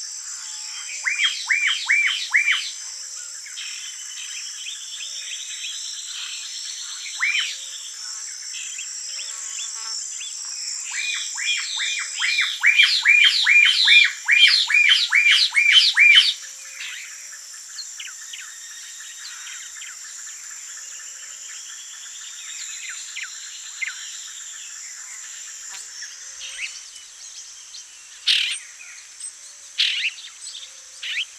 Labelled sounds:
Black-capped Donacobius (Donacobius atricapilla)
- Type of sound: song